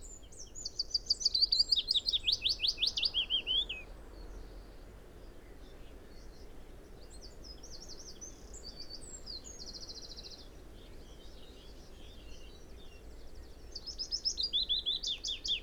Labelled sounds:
Willow Warbler (Phylloscopus trochilus)
- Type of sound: song